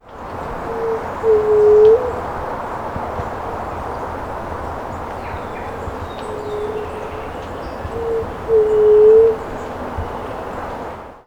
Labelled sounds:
White-tipped Dove (Leptotila verreauxi)
- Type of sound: dawn song, song
- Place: Santuario Bosque de Niebla, Mexico
- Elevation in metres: 1400
- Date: 2016-04-14 06:50